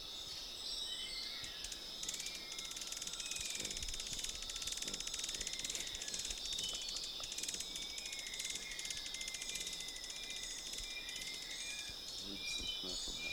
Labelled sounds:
Crowned Woodnymph (Thalurania colombica)
- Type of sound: call
- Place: TCU Research Station, Costa Rica
- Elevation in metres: 700
- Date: 2011-05-21 06:15
- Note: primary forest, agitated calls, aggessivly mobbed me, possibly flushed off a nest